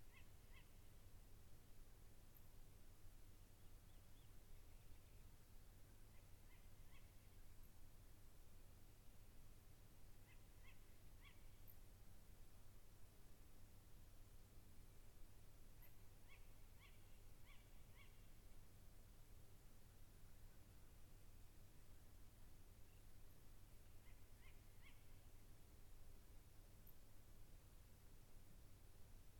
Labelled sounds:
Tawny Owl (Strix aluco)